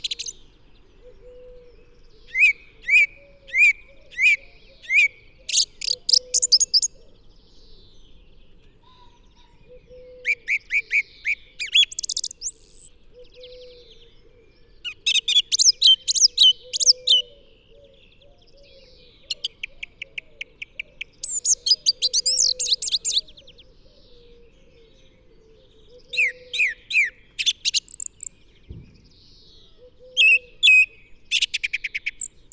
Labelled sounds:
Song Thrush (Turdus philomelos)
- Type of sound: song
- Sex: male
- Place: Ryedale District (near Helperthorpe), North Yorkshire, England, United Kingdom
- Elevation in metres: 80
- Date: 2014-04-08 06:21
- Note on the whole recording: Song thrush in song ... not filtered ... parabolic